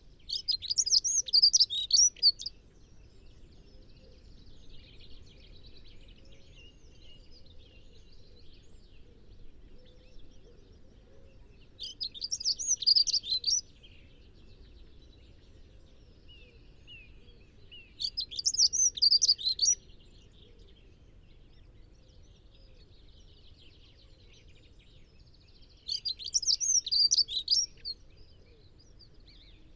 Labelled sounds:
Dunnock (Prunella modularis)
- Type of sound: song